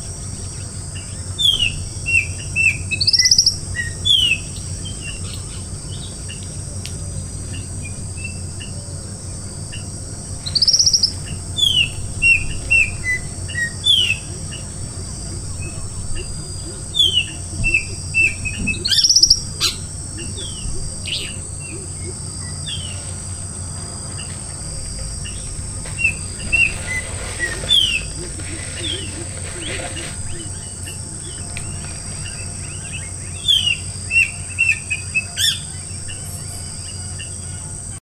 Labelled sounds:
Yellow Oriole (Icterus nigrogularis)